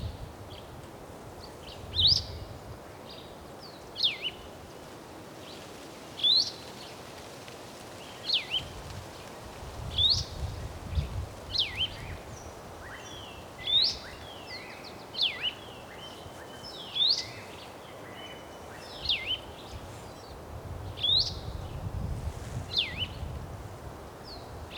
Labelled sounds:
Plumbeous Vireo (Vireo plumbeus)
- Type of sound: song